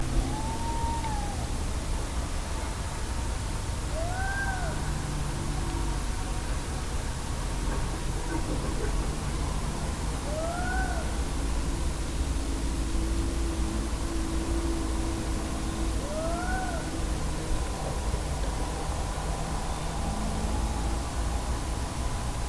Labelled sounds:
Mottled Owl (Strix virgata)
- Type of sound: call
- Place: Siderópolis, Santa Catarina state, Brazil
- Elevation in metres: 180
- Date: 2014-08-08 19:00